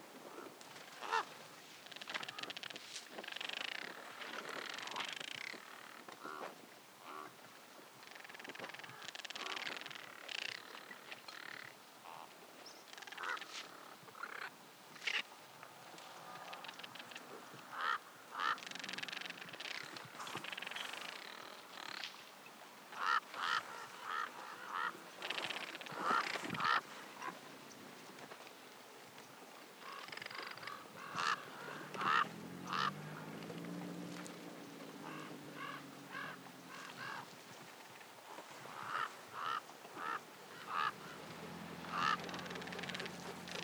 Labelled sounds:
Northern Raven (Corvus corax)
- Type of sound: call